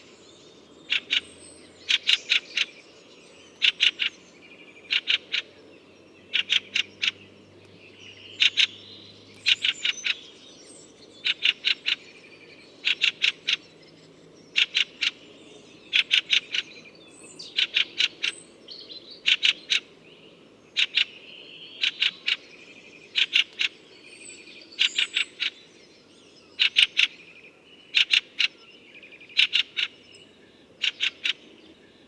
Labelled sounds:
Fieldfare (Turdus pilaris)
- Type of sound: alarm call
- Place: Penderi, Valles pagasts, Latvia
- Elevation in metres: 40
- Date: 2006-04-10 05:53